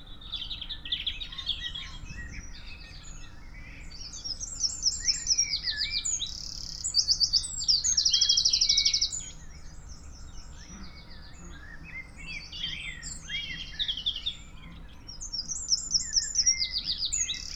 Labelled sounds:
Eurasian Wren (Troglodytes troglodytes)
- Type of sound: song